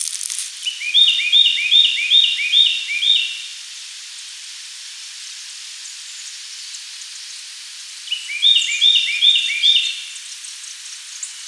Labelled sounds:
Carolina Wren (Thryothorus ludovicianus)
- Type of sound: song
- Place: Petit Jean State Park, Conway County, Arkansas, United States
- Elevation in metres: 280
- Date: 2018-08-02 13:45
- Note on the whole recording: Recording filtered and amplified. Pine forest at campground